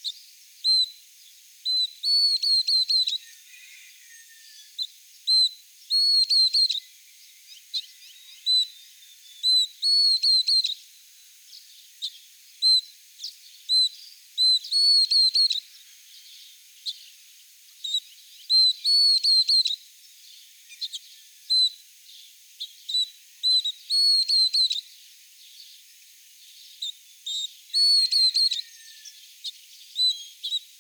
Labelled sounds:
Northern Beardless Tyrannulet (Camptostoma imberbe)
- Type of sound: song